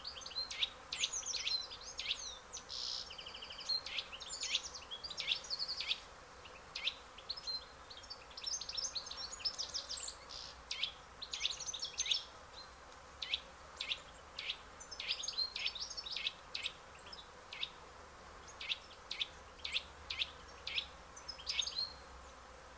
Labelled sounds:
Eurasian Nuthatch (Sitta europaea)
- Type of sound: call